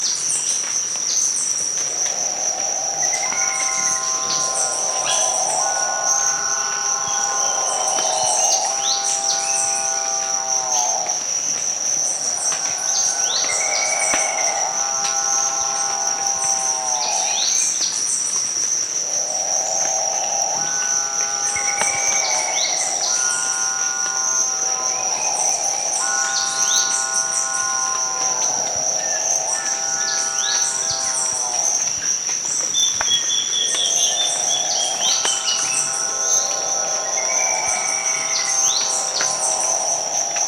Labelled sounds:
Capuchinbird (Perissocephalus tricolor)
- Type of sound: song
- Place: km 88 area, Bolivar, Venezuela
- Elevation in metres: 100
- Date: 2002-07-25 05:45
- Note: ID certainty 100%. (Archiv. tape 152 side A track 26 seq. B)